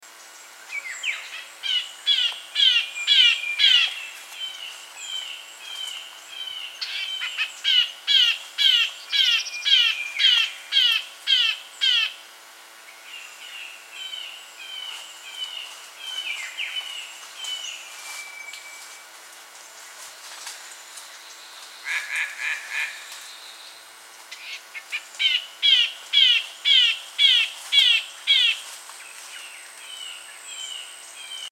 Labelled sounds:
Ashy-headed Babbler (Pellorneum cinereiceps)
- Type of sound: call
- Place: Palawan, forest near Sabang, Philippines
- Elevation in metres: 120
- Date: 2010-04-22